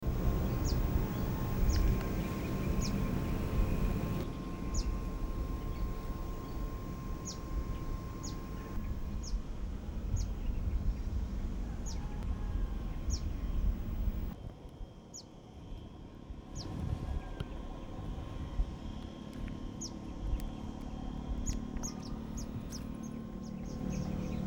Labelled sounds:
Brown-throated Sunbird (Anthreptes malacensis)
- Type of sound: call
- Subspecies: malacensis
- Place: Nusa Dua lagoon, Badung, Bali, Indonesia
- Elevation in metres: 10
- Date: 2015-10-25 17:00